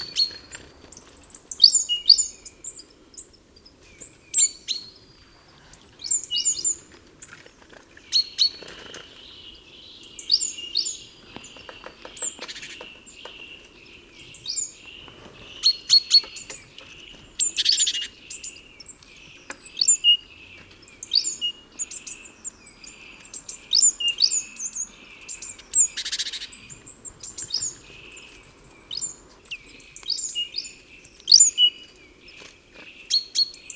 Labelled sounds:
Great Tit (Parus major)
- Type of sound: lekking/play